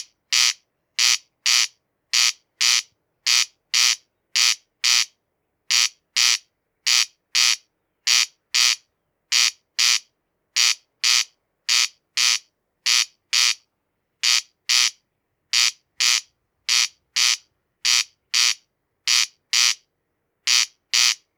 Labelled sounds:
Corn Crake (Crex crex)
- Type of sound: song